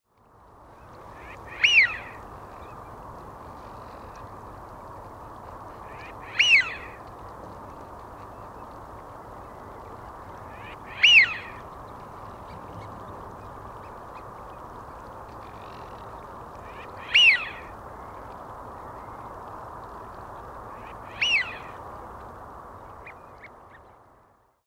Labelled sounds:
Eurasian Wigeon (Mareca penelope)
- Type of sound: song
- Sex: male
- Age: adult
- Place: Rainham Marshes RPSB, Essex, England, United Kingdom
- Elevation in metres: 0
- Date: 2023-01-22 09:00